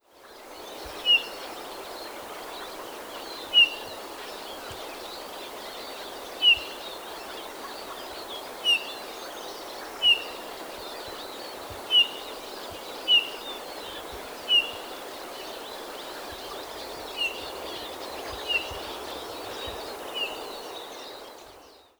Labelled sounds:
Eurasian Bullfinch (Pyrrhula pyrrhula)
- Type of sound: call
- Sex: male
- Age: adult
- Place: Sobrarbe (near Escuain), Huesca, Aragón, Spain
- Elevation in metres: 1200
- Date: 2024-02-01 13:15
- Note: Male calling from an ash tree, then flying away